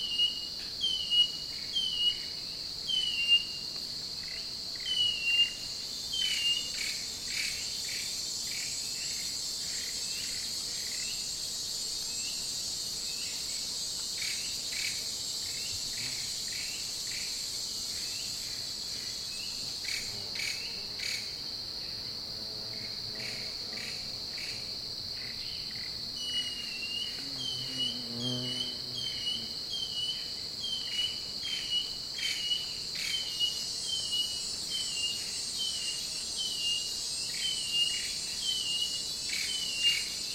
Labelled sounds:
Cinereous Mourner (Laniocera hypopyrra)